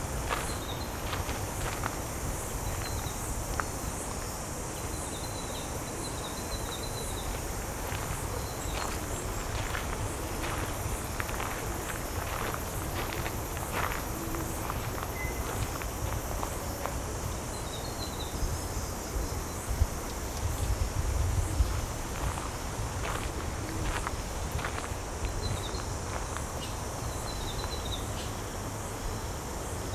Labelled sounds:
Grey Gerygone (Gerygone igata)
- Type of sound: song